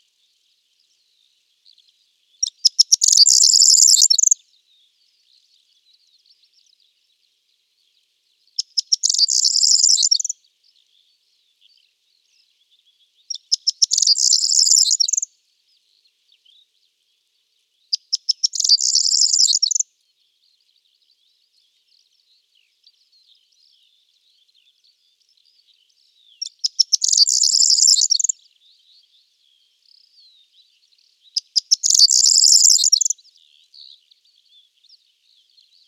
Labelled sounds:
Corn Bunting (Emberiza calandra)